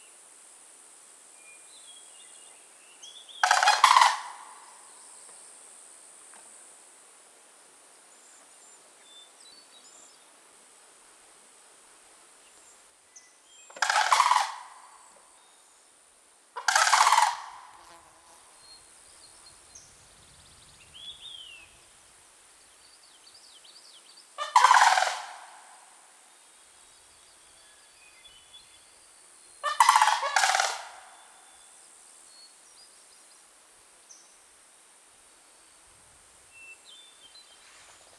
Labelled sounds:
Sandhill Crane (Antigone canadensis)
- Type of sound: call